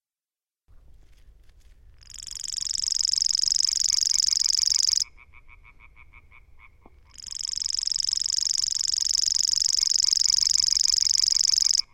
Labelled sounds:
Common Grasshopper Warbler (Locustella naevia)
- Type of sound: song
- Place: Smetana, Eastern Bohemia, Czech Republic
- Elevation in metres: 270
- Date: 2012-06-06 01:00